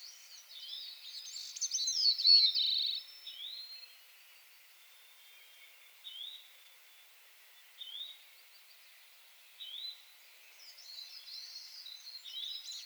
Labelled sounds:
Bicknell's Thrush (Catharus bicknelli)
- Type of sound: song